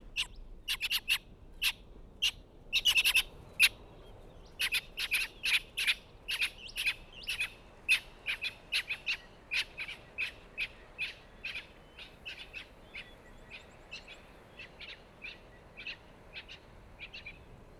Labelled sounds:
Eastern Bluebonnet (Northiella haematogaster)
- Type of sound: call
- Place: Paroo Darling National Park, New South Wales, Australia
- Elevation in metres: 120
- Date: 2021-10-02 08:00